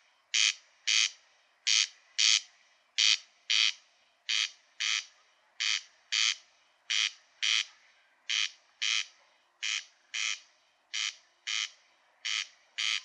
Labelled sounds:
Corn Crake (Crex crex)
- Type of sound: song